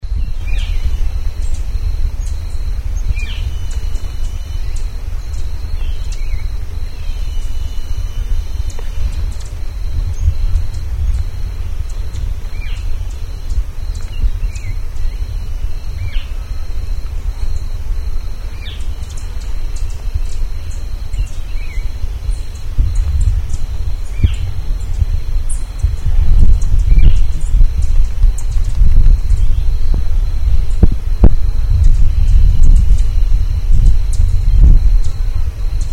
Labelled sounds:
Speckled Tanager (Ixothraupis guttata)
- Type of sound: call
- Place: FARALLON DE MEDINA, Colombia
- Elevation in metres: 1700
- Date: 2009-09-15 07:00